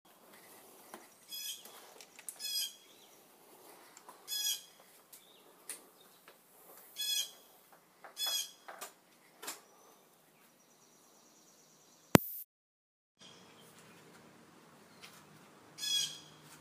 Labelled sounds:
Blue Jay (Cyanocitta cristata)
- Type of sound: call
- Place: Yorktown (near Yorktown Heights), Westchester County, New York, United States
- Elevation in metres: 130
- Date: 2014-07-12 08:30
- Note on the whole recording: Single bird calling from canopy before flying off and continuing to call